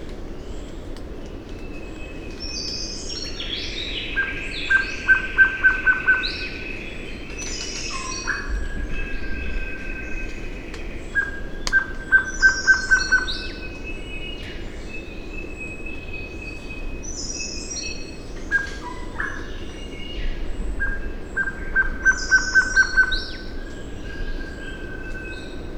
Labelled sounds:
Bower's Shrikethrush (Colluricincla boweri)
- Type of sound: song